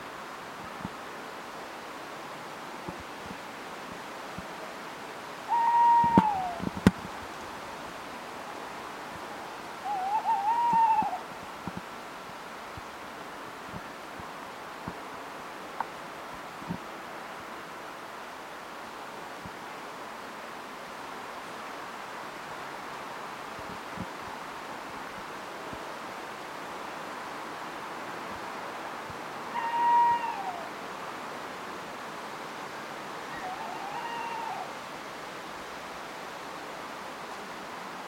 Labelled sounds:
Tawny Owl (Strix aluco)
- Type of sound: call
- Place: Whitehaven, Cumbria, England, United Kingdom
- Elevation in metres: 50
- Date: 2019-08-25 21:17
- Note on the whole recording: Calls from a male Tawny Owl. The gaps between calls are natural, and not edited